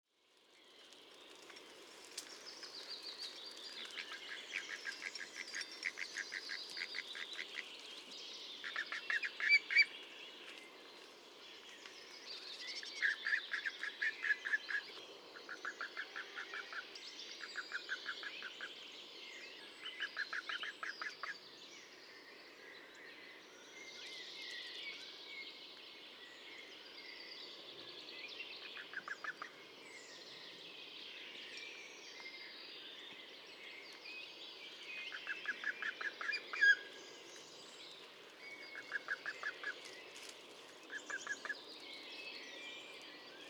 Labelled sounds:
White-tailed Eagle (Haliaeetus albicilla)
- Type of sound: begging call
- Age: juvenile
- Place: Västra Götalands län, Sweden
- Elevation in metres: 110
- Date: 2016-05-25 08:40
- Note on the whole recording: Big chicks on nest